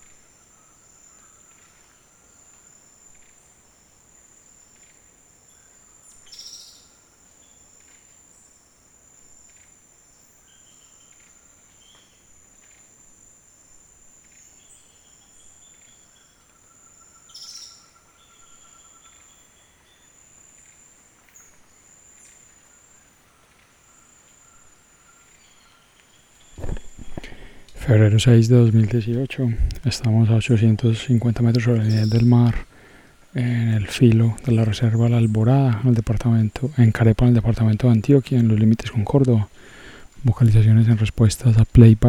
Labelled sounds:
Slaty-winged Foliage-gleaner (Philydor fuscipenne)
- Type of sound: call